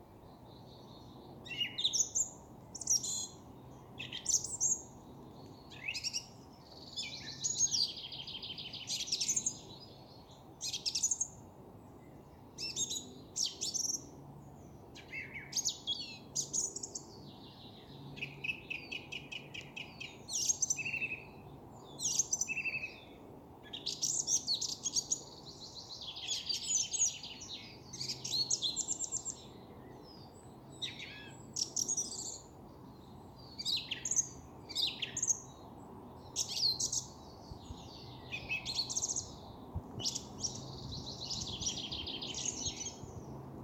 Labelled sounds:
Song Thrush (Turdus philomelos)
- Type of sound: song
- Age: adult
- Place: Keinumäki, Helsinki, Uusimaa, Finland
- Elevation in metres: 10
- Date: 2020-04-16 08:00